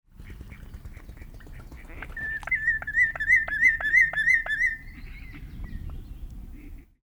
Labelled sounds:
Common Redshank (Tringa totanus)
- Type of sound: song
- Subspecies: totanus
- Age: adult
- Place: The Biebrza National Park, Poland
- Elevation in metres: 110
- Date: 2020-04-26 19:30